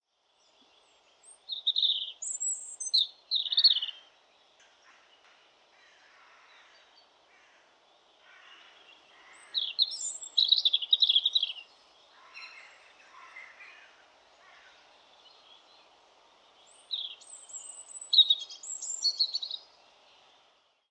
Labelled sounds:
European Robin (Erithacus rubecula)
- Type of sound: song
- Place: Baggböle, Umeå, Västerbottens län, Sweden
- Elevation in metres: 10
- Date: 2021-04-21 07:40